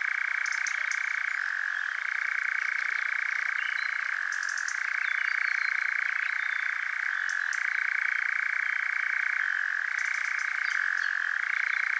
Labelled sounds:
European Nightjar (Caprimulgus europaeus)
- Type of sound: song